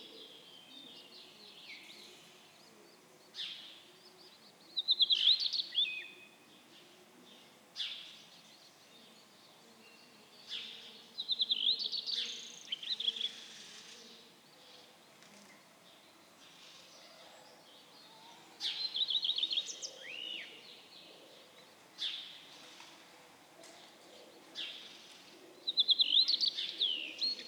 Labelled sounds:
Common Redstart (Phoenicurus phoenicurus)